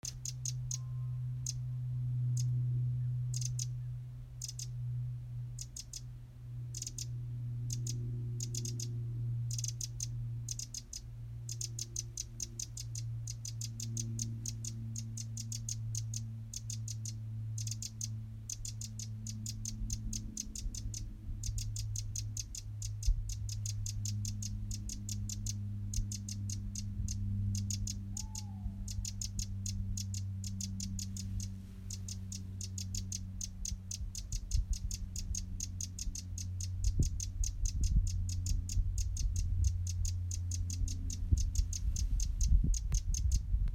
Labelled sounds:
Eurasian Wren (Troglodytes troglodytes)
- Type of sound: alarm call
- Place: Visteby, Uppsala, Uppsala län, Sweden
- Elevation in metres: 30
- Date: 2020-03-12 18:15